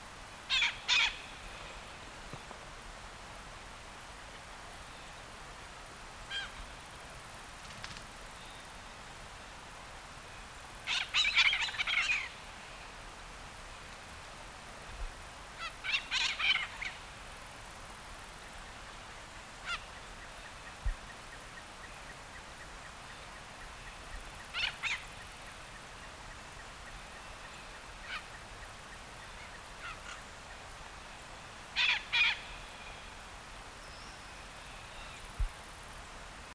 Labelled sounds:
Golden-plumed Parakeet (Leptosittaca branickii)
- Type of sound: call